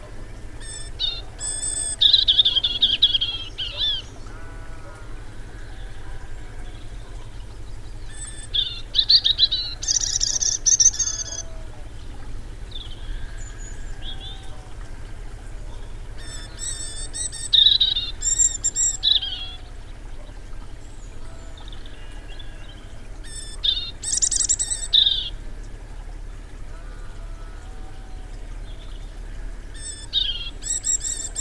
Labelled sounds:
European Robin (Erithacus rubecula)
- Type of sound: song